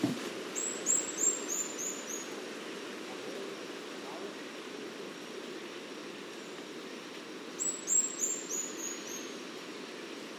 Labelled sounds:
Golden-spangled Piculet (Picumnus exilis)
- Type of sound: call
- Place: Murici Serra de Ouro, Alagoas, Brazil
- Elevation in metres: 480
- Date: 2017-03-10 07:00